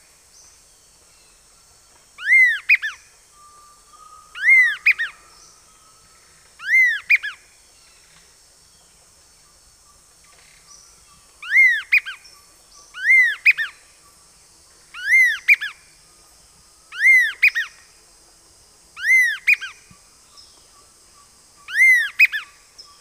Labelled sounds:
White-rumped Sirystes (Sirystes albocinereus)
- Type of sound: song